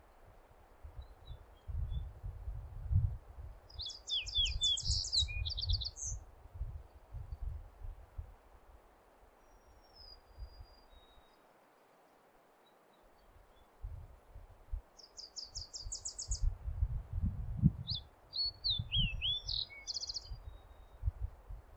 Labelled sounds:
Sooty Fox Sparrow (Passerella unalaschcensis)
- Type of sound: song
- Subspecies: sinuosa
- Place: Gold Mint Trailhead, Hatcher Pass, near Palmer, Alaska, United States
- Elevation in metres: 550
- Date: 2017-05-25 10:00
- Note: photographed; different bird from previous